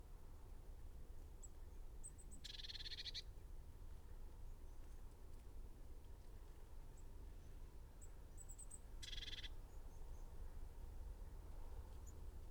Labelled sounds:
Great Tit (Parus major)
- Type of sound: call
- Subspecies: newtoni
- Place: Ryedale District (near West Heslerton), North Yorkshire, England, United Kingdom
- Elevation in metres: 160
- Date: 2020-09-15 06:38